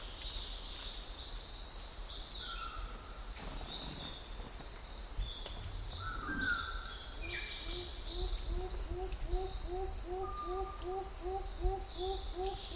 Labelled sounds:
Lemon Dove (Columba larvata)
- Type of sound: song
- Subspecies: simplex
- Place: Monte Carmo, Sao Tome
- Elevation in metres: 130
- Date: 2016-08-12 17:05
- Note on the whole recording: The Sao Tome subspecies simplex is sometimes treated as a seperate species: "Sao Tome lemon dove". Clear differences in vocalisations